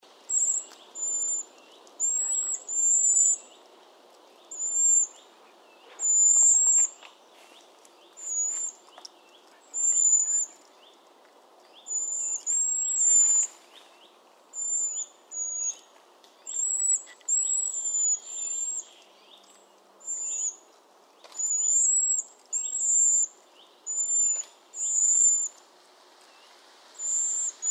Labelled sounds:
Eurasian Pygmy Owl (Glaucidium passerinum)
- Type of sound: begging call
- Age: juvenile
- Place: Rugāju pagasts, Rugāji Municipality, Latvia
- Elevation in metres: 110
- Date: 2020-06-23 16:30